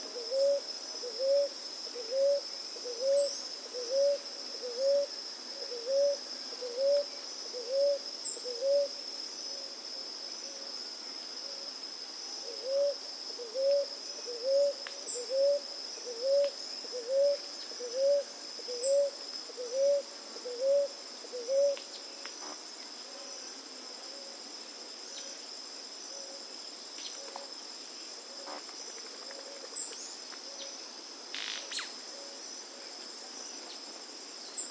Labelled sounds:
Ruddy Ground Dove (Columbina talpacoti)
- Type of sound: song
- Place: Reserva Ecológica de Guapi Açu (REGUA), RJ, Brazil
- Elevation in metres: 30
- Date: 2015-11-07 11:00